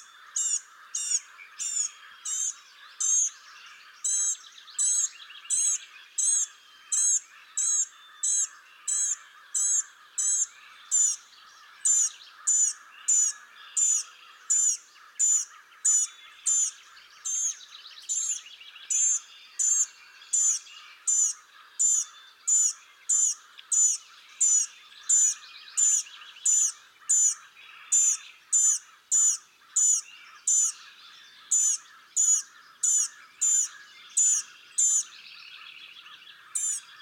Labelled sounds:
Blue-grey Gnatcatcher (Polioptila caerulea)
- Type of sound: call